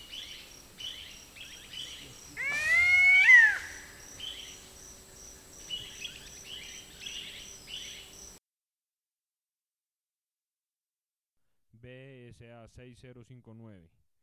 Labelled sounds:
Grey-headed Kite (Leptodon cayanensis)
- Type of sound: song